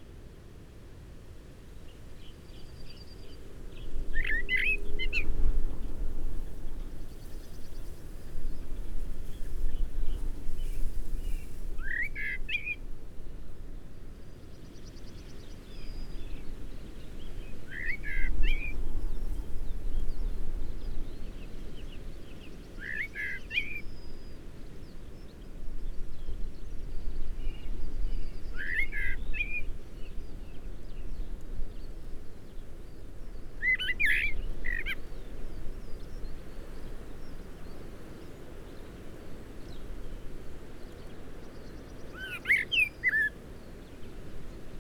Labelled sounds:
Common Blackbird (Turdus merula)
- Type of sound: song